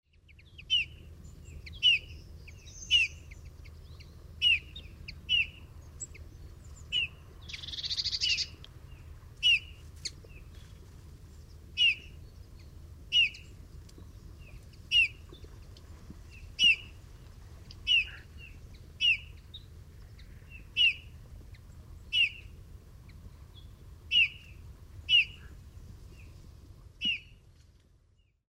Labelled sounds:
Eurasian Bullfinch (Pyrrhula pyrrhula)
- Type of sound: call
- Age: juvenile
- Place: Kullens fyr, Skåne län, Sweden
- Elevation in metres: 50
- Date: 2019-07-18 06:30
- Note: Juvs calling from tree tops at a migration watchpoint